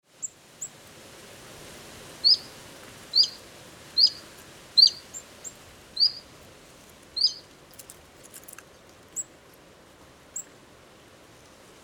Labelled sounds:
Common Chiffchaff (Phylloscopus collybita)
- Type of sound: Swee and Sweeo, call
- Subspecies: collybita
- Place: Hulsig St., Skagen, Frederikshavn Municipality, North Denmark Region, Denmark
- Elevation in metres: 10
- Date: 2017-08-09 15:00
- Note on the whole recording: Anxious calling from adult (male?) with juveniles over a cat. A few short swe notes were heard from the juvs